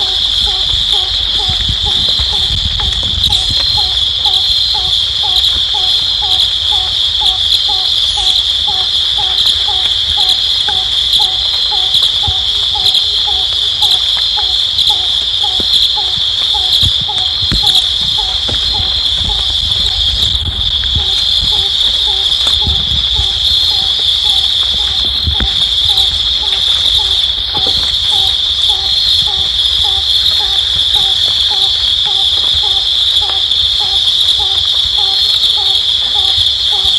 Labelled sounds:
Makira Owl (Athene roseoaxillaris)
- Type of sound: song